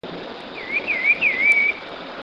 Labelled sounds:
Rufous-browed Peppershrike (Cyclarhis gujanensis)
- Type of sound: call
- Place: Bairro do Jaceguava, São Paulo, SP, Brazil
- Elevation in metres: 760
- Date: 2008-05-29 08:40
- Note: common calls of non reproductive time